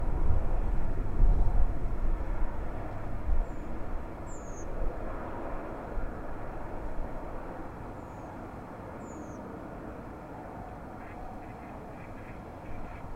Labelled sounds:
Redwing (Turdus iliacus)
- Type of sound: Traffic, flight call
- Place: Wigrams Turn Marina, Warwickshire, England, United Kingdom
- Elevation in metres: 100
- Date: 2018-10-08 00:31
- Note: Passing overhead the moorings